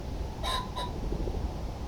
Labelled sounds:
Common Pheasant (Phasianus colchicus)
- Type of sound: song
- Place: Frankfurt am Main, Darmstadt, Hessen, Germany
- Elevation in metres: 200
- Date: 2020-03-25 06:30
- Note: three recordings, crows with subsequent flapping of wings